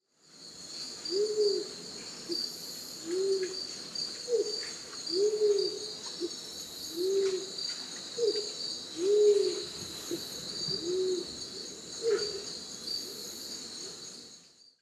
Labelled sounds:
Rose-crowned Fruit Dove (Ptilinopus regina)
- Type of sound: song
- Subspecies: regina
- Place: Cook's Hut Camping Area, Iron Range National Park, Queensland, Australia
- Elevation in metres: 40
- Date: 2018-08-29 07:00